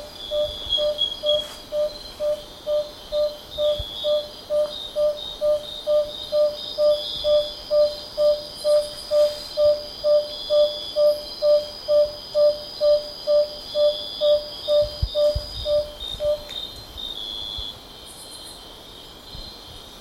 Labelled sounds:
Tawny-bellied Screech Owl (Megascops watsonii)
- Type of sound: song